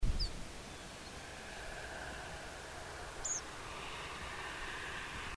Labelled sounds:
Tree Pipit (Anthus trivialis)
- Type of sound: call
- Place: saldi pond, India
- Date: 2012-12-11